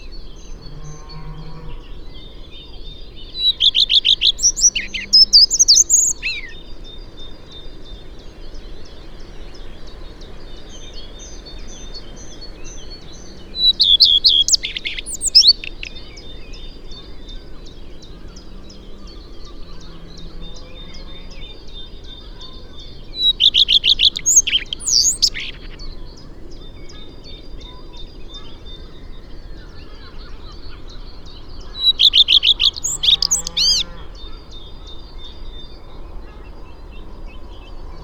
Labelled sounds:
Common Redstart (Phoenicurus phoenicurus)
- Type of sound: song